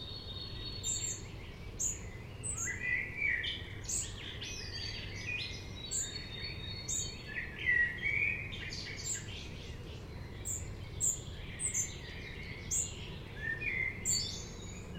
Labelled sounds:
Spotted Flycatcher (Muscicapa striata)